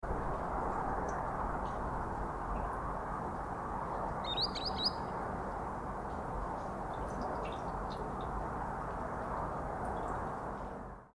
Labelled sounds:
Green Sandpiper (Tringa ochropus)
- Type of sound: nocturnal flight call
- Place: Pihlajamäki, Helsinki, Uusimaa, Finland
- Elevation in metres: 40
- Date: 2024-04-08 01:39